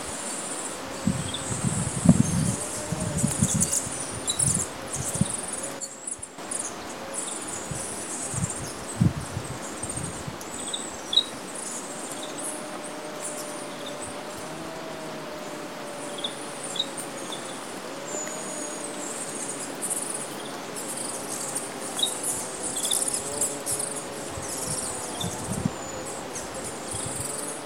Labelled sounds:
Long-tailed Silky-flycatcher (Ptiliogonys caudatus)
- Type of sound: call, flight call
- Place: Copey, Dota, San Jose - Paraiso Quetzal Lodge, Cerro de Muerte Highlands, Costa Rica
- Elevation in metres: 2300
- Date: 2019-07-23 08:00
- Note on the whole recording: Group of three, calls while perched and, towards the end of the cut, in flight